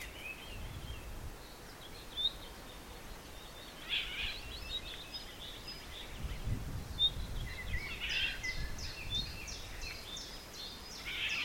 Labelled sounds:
Eurasian Golden Oriole (Oriolus oriolus)
- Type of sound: call